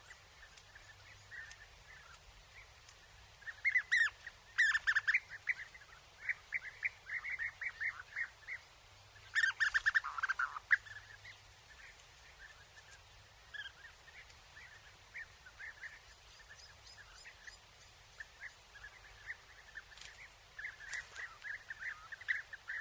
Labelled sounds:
European Bee-eater (Merops apiaster)